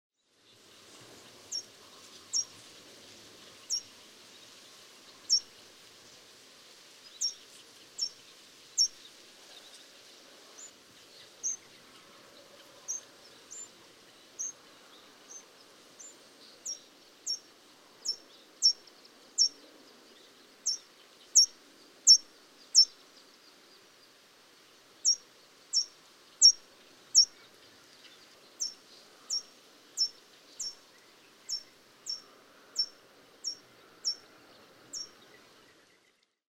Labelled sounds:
Yellow Bishop (Euplectes capensis)
- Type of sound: call
- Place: Breede rivier, Wellington-Ceres road, Western Cape, South Africa
- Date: 2017-09-17 15:00